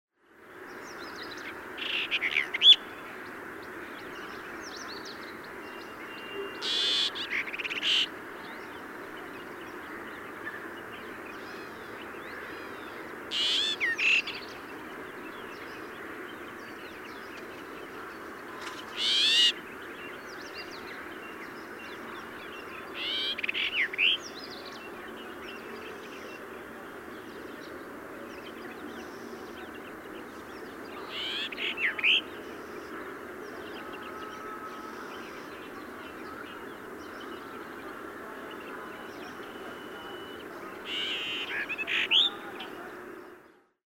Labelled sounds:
Brahminy Starling (Sturnia pagodarum)
- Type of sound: song
- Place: Keoladeo National Park, Bharatpur, Rajasthan, India
- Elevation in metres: 170
- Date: 2019-02-19 07:45
- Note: Single bird in a small tree